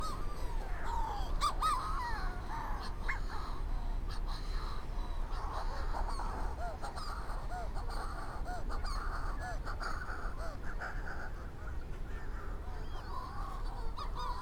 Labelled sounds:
Manx Shearwater (Puffinus puffinus)
- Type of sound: call, flight call
- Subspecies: puffinus
- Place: Marloes and St. Brides, Pembrokeshire, Wales, United Kingdom
- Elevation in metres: 20
- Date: 2016-05-17 23:42
- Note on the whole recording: Manx shearwater calls ... not filtered ... parabolic ... wind and rain